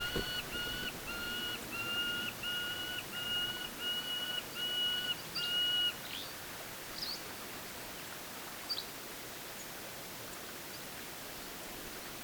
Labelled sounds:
Prairie Falcon (Falco mexicanus)
- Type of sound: call
- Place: Bear Canyon, Pryor Mountains, Carbon County, Montana, United States
- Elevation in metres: 1600
- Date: 2017-05-20 09:06